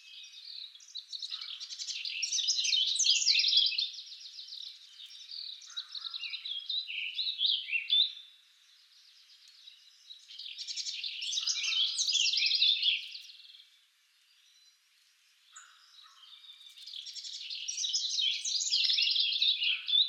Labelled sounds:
Warbling Vireo (Vireo gilvus)
- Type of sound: song